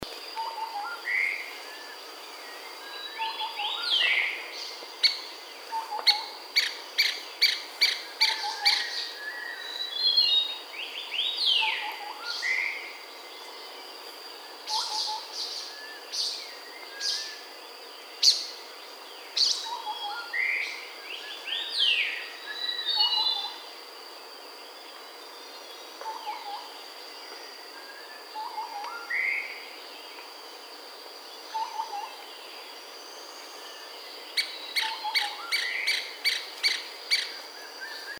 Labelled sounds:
Grey-capped Pygmy Woodpecker (Yungipicus canicapillus)
- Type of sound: song
- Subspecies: kaleensis
- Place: Kwanghua (nr Fireflies), Zhuqi Township, Chiayi County, Taiwan
- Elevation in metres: 1200
- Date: 2014-05-03 12:13